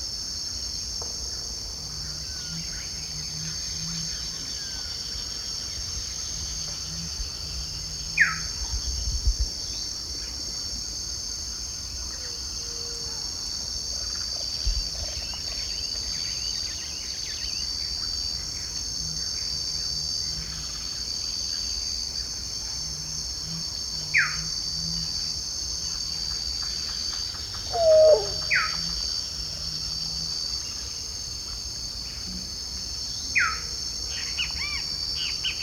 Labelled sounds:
Zigzag Heron (Zebrilus undulatus)
- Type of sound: call